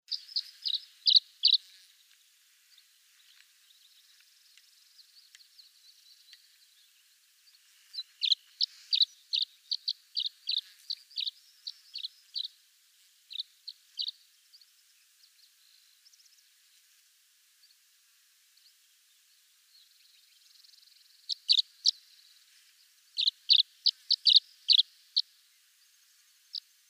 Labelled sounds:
Tree Swallow (Tachycineta bicolor)
- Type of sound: flight call
- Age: adult
- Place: Lower Penstemon CG, South Hills, Idaho, United States
- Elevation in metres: 2100
- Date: 2018-06-13 16:53
- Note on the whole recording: calls in flight